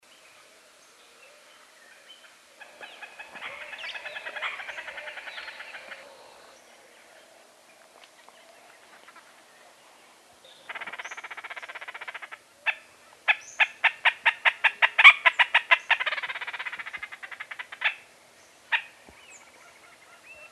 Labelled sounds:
Henna-capped Foliage-gleaner (Clibanornis rectirostris)
- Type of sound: call, song
- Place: Rio Peruaçu, Parque Nacional Cavernas do Peruaçu, Januária, Minas Gerais, Brazil
- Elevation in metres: 650
- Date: 2003-08-08 7:50
- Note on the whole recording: DCB 454-13, natural and after play-back